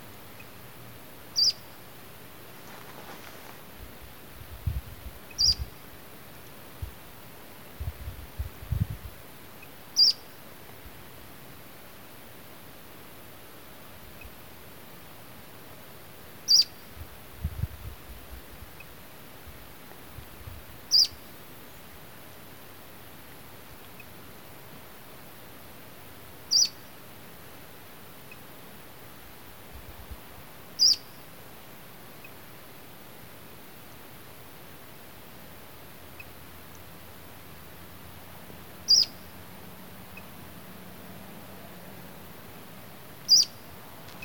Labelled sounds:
Brown-backed Chat-Tyrant (Ochthoeca fumicolor)
- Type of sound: song
- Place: Paramo Bordoncillo, Putumayo, Colombia
- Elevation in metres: 3200
- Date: 2018-11-28 09:45